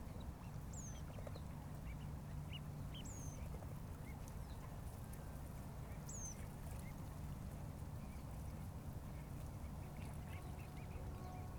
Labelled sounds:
Red-throated Pipit (Anthus cervinus)
- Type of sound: flight call